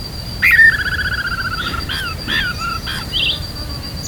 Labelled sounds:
Swainson's Flycatcher (Myiarchus swainsoni)
- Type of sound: song
- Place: Victoria, Entre Ríos, Argentina
- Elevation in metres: 10
- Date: 2019-12-02 19:30